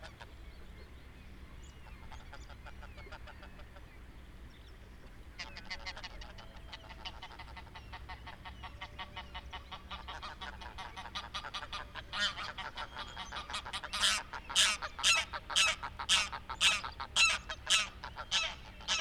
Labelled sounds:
Greylag Goose (Anser anser)